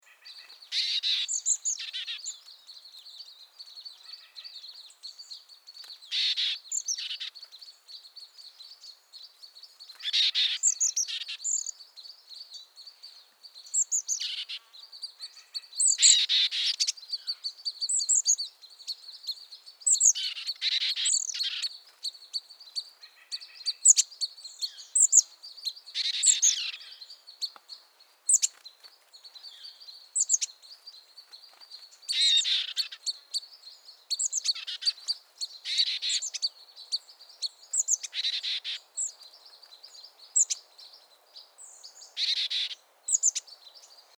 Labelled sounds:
Mexican Chickadee (Poecile sclateri)
- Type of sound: call
- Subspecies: eidos
- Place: Crest Trail, Chiricahua Mountains, United States
- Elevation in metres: 2600
- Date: 2022-08-01 10:30
- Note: two birds in response to pygmy-owl whistles; high-pitched and buzzy calls